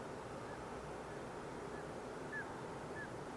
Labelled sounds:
Common Scoter (Melanitta nigra)
- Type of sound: nocturnal flight call
- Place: Viby, Aarhus Municipality, Central Denmark Region, Denmark
- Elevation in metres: 50
- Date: 2024-04-05 01:30